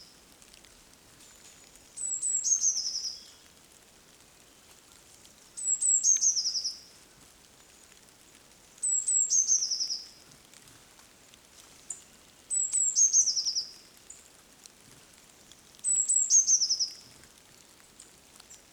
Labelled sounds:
Eurasian Blue Tit (Cyanistes caeruleus)
- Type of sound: song